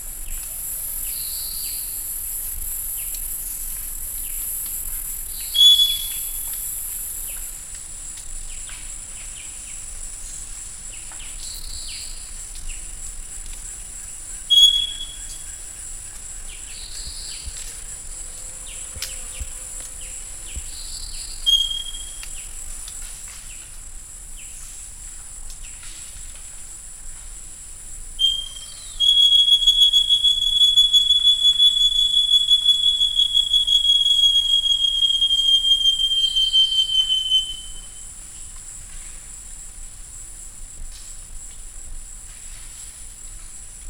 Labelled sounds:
Wing-banded Wren (Microcerculus bambla)
- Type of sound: song
- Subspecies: bambla
- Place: km 88 area, Bolivar 100 -, Venezuela
- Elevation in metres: 200
- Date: 1994-10-21 17:00